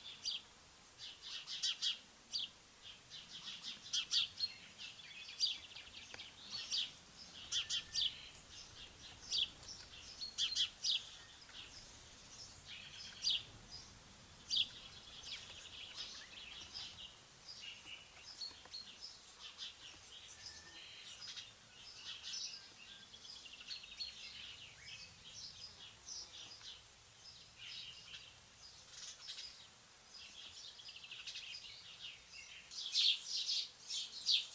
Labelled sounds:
House Sparrow (Passer domesticus)